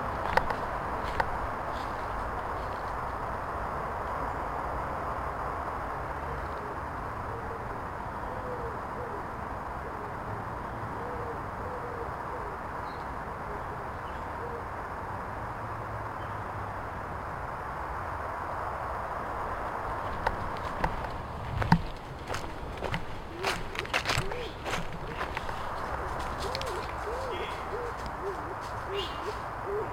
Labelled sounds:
Stock Dove (Columba oenas)